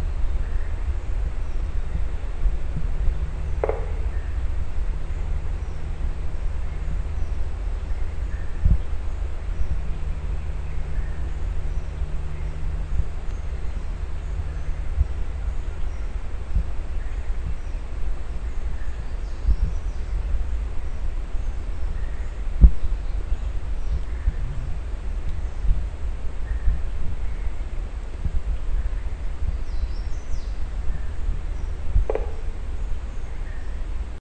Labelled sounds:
Robust Woodpecker (Campephilus robustus)
- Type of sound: drumming